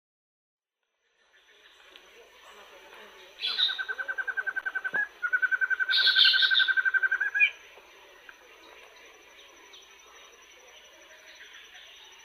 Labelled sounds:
Black-crowned Antshrike (Thamnophilus atrinucha)
- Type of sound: song
- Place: Spa ambiental los Alpes, El Totumo, Ibagué, Tolima, Colombia
- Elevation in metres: 950
- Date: 2017-07-18 08:46